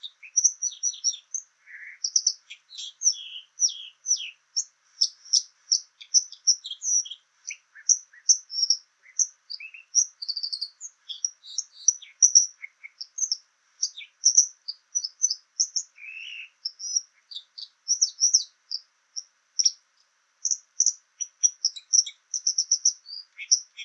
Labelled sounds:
White-throated Dipper (Cinclus cinclus)
- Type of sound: song